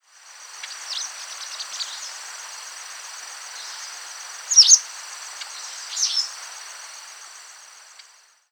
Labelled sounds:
White Wagtail (Motacilla alba)
- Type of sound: flight call
- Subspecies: leucopsis
- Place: Lai Ngao (near Muang Yai), Wiang Kaen District, Chiang Rai, Thailand
- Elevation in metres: 340
- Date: 2023-01-25 17:41